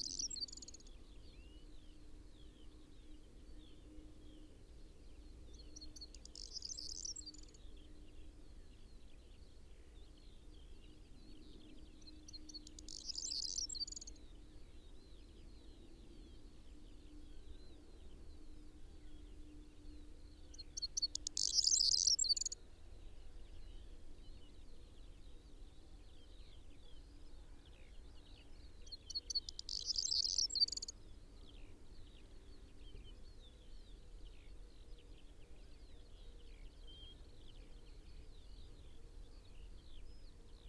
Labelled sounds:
Corn Bunting (Emberiza calandra)
- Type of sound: song